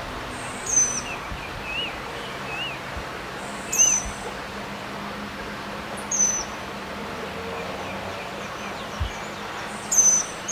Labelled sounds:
Scrub Tanager (Stilpnia vitriolina)
- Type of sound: song